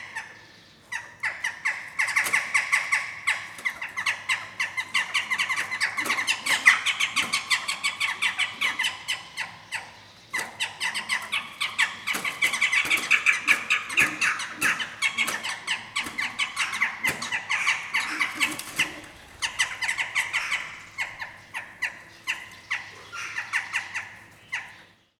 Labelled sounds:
Western Jackdaw (Coloeus monedula)
- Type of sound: call